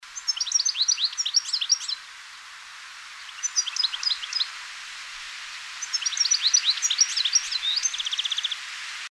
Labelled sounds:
European Goldfinch (Carduelis carduelis)
- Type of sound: song
- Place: Mammendorf, Oberbayern, Bayern, Germany
- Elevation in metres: 550
- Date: 2017-06-06